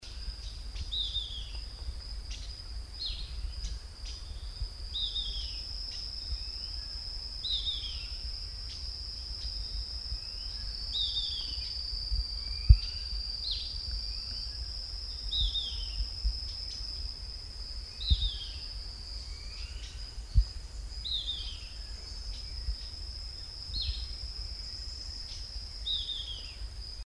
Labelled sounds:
Grey-breasted Flycatcher (Lathrotriccus griseipectus)
- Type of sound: song
- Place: Parque Nacional Cerros de Amotape-Tumbes, Peru
- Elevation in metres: 460